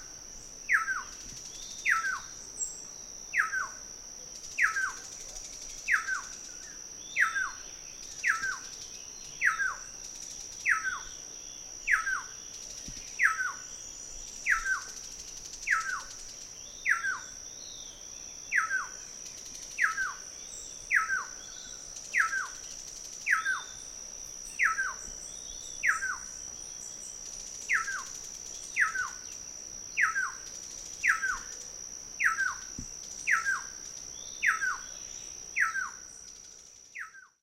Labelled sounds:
Rosy Thrush-tanager (Rhodinocichla rosea)
- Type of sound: song